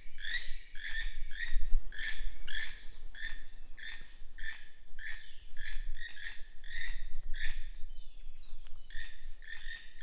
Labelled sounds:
Keel-billed Toucan (Ramphastos sulfuratus)
- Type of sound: song